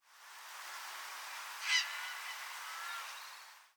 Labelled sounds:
Grey Heron (Ardea cinerea)
- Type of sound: flight call, nocturnal flight call
- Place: Genova, Città Metropolitana di Genova, Liguria, Italy
- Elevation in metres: 10
- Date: 2022-04-26 04:07